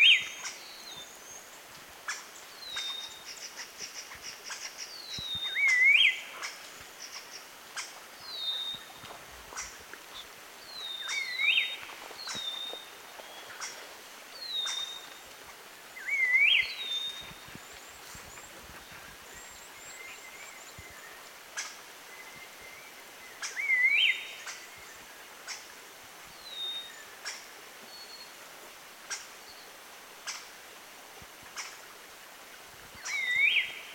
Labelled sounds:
Chestnut-crowned Laughingthrush (Trochalopteron erythrocephalum)
- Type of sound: song